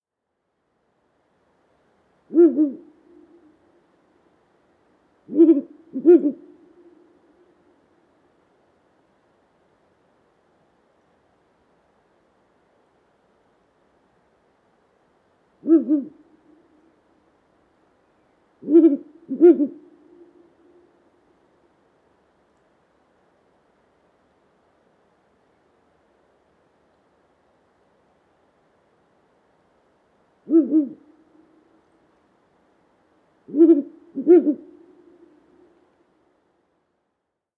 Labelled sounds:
Ural Owl (Strix uralensis)
- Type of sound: song
- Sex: male
- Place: Umeå stad, Västerbottens län, Sweden
- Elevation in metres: 10
- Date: 2018-05-23 23:00
- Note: Unattended diurnal recording at an undisclosed locality. Intervals between calls shortened in post